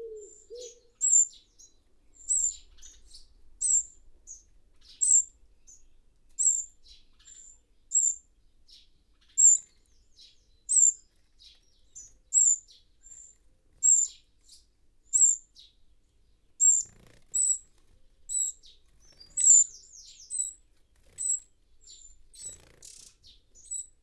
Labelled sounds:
Eurasian Wren (Troglodytes troglodytes)
- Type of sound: call